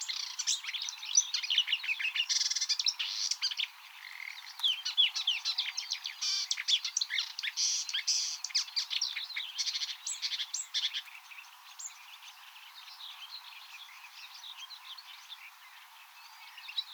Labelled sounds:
Marsh Warbler (Acrocephalus palustris)
- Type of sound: song